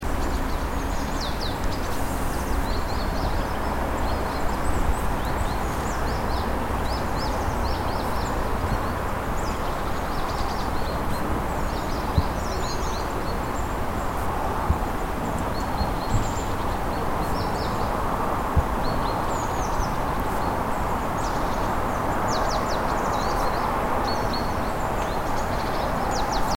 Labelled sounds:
Great Tit (Parus major)
- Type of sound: call
- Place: Cozia National Park, Vâlcea, Romania
- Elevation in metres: 360
- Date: 2012-12-29 14:00
- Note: More than 100 birds seen with "strange" calls like in Northern and Western Europe during autumn 2012